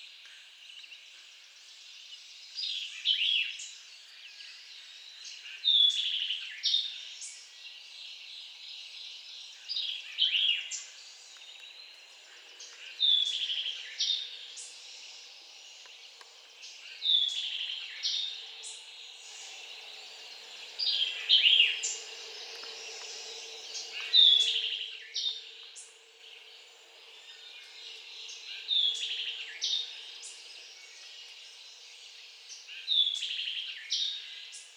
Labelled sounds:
White-eyed Vireo (Vireo griseus)
- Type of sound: dawn song